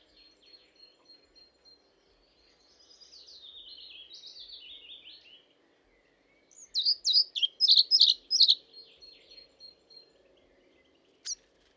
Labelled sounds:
European Pied Flycatcher (Ficedula hypoleuca)
- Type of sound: song